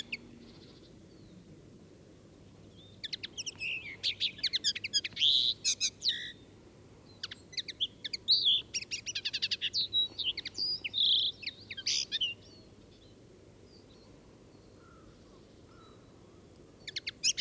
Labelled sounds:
Common Linnet (Linaria cannabina)
- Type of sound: song